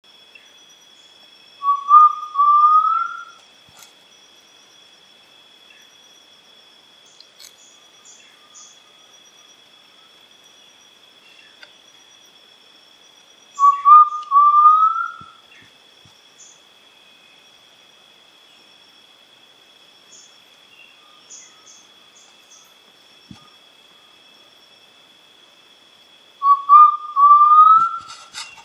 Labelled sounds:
Undulated Tinamou (Crypturellus undulatus)
- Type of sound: song
- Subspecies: vermiculatus
- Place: Setor Samambaia, mata seca, perto da UFG-Agronomia, Goiânia-Goiás, Brazil
- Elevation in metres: 750
- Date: 2018-10-03 6:20